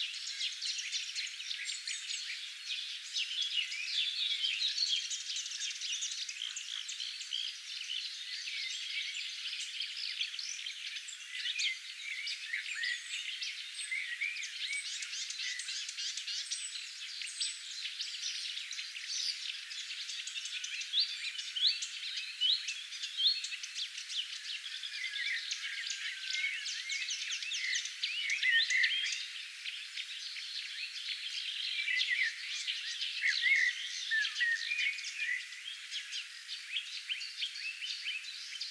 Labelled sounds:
Marsh Warbler (Acrocephalus palustris)
- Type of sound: song